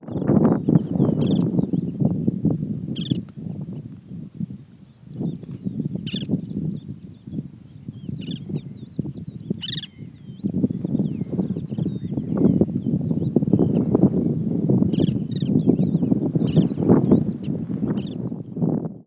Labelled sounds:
Collared Pratincole (Glareola pratincola)
- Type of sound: call
- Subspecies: pratincola
- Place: Tuda-Kul, Uzbekistan
- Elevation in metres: 220
- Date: 2015-05-21 18:30